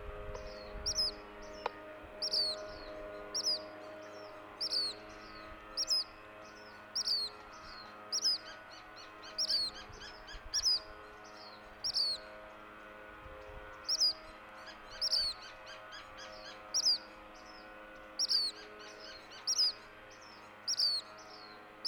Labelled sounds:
Black Phoebe (Sayornis nigricans)
- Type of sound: song